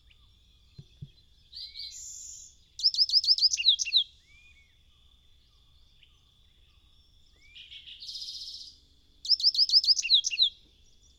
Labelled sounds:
Yellow-eyed Junco (Junco phaeonotus)
- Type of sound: song